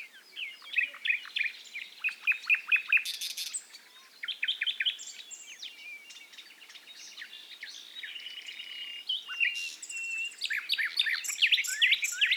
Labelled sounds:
Common Nightingale (Luscinia megarhynchos)
- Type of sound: song